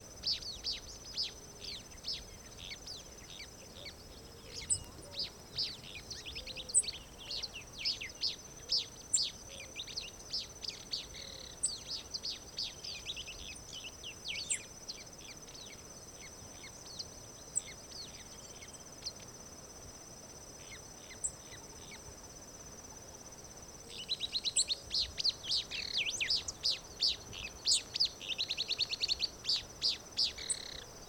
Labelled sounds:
Pale-breasted Spinetail (Synallaxis albescens)
- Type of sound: alarm call, call, song
- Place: Cañada de las Ovejas, Colón, Entre Ríos, Argentina
- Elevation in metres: 30
- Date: 2022-10-10 16:30